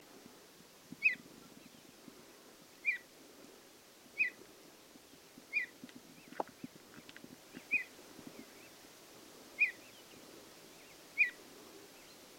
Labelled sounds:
Desert Lark (Ammomanes deserti)
- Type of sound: call
- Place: Jordan Tafilah, Jordan
- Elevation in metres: 1200
- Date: 2009-02-16 10:00